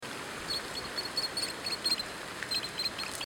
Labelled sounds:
Comb-crested Jacana (Irediparra gallinacea)
- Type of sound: alarm call
- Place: Jabiru, West Arnhem Shire, Northern Territory, Australia
- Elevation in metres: 20
- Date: 2017-04-12 14:45
- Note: A bird calling in alarm and then flying